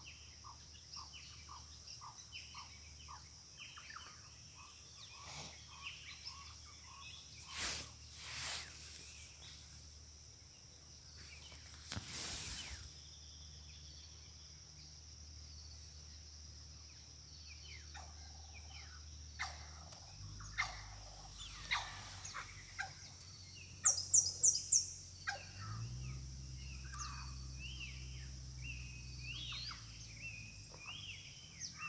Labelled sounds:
Blue-winged Kookaburra (Dacelo leachii)